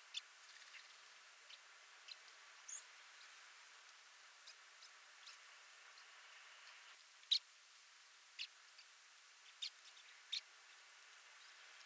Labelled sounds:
European Rock Pipit (Anthus petrosus)